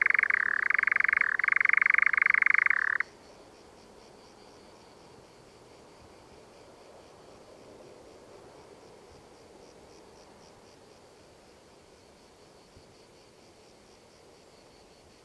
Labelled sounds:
European Nightjar (Caprimulgus europaeus)